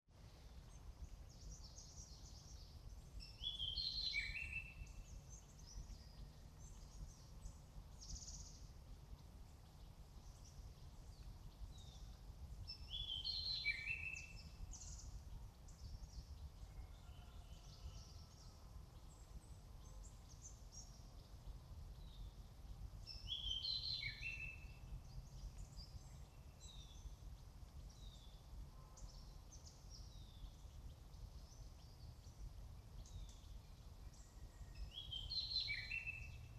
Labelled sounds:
Lesser Racket-tailed Drongo (Dicrurus remifer)
- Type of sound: call, song
- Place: Sukna RF, West Bengal, India
- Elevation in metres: 220
- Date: 2015-12-18 07:00